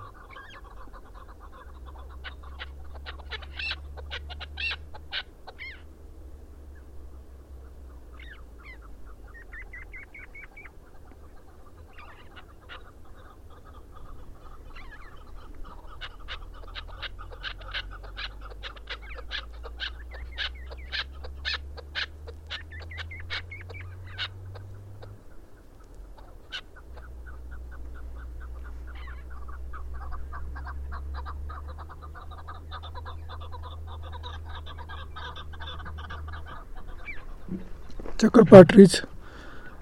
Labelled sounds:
Chukar Partridge (Alectoris chukar)